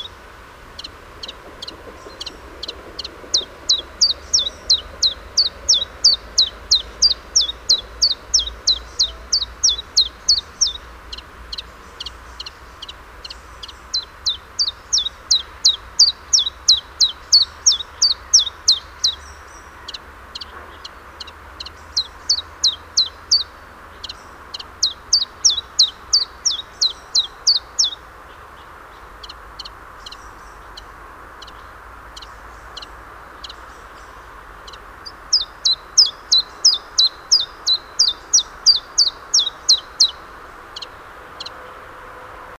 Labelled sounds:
Common Chiffchaff (Phylloscopus collybita)
- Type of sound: song